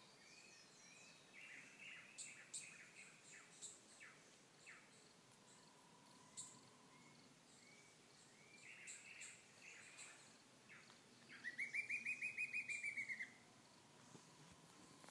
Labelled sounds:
Spot-breasted Antvireo (Dysithamnus stictothorax)
- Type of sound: song